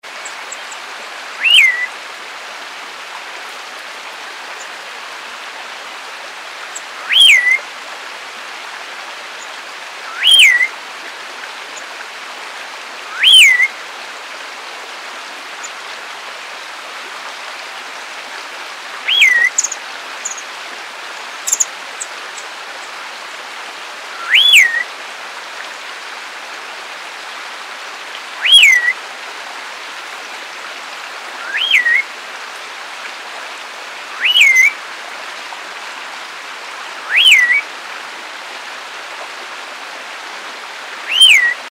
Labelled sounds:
Chestnut-crowned Laughingthrush (Trochalopteron erythrocephalum)
- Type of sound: song
- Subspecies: nigrimentum
- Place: Paro, Bhutan
- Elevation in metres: 2400
- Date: 2012-11-02 03:30
- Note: Bird singing from a small creek gulley